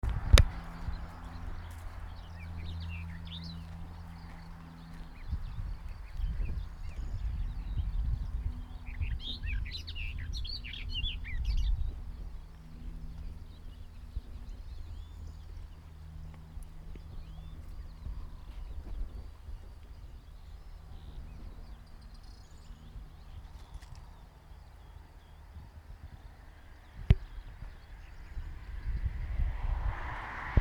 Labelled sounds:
Barred Warbler (Curruca nisoria)
- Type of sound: song
- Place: Gmina Kościan (near Turew), kościański, wielkopolskie, Poland
- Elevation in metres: 60
- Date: 2019-05-19 10:30